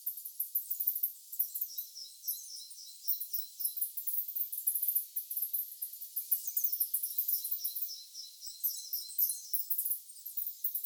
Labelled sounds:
Mediterranean Flycatcher (Muscicapa tyrrhenica)
- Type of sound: song